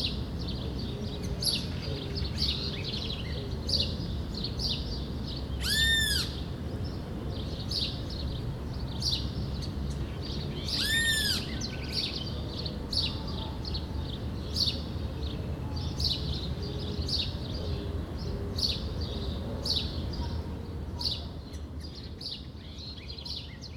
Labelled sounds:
House Sparrow (Passer domesticus)